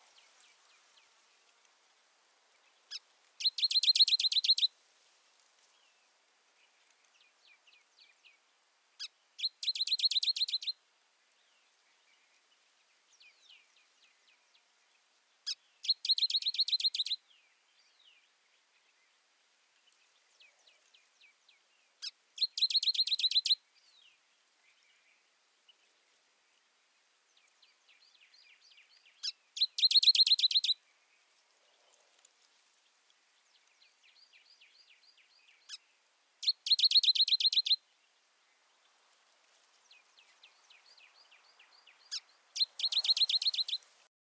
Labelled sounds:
Canyon Towhee (Melozone fusca)
- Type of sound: song